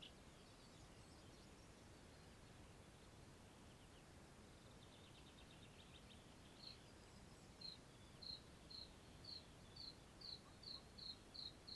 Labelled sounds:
Bluethroat (Luscinia svecica)
- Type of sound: song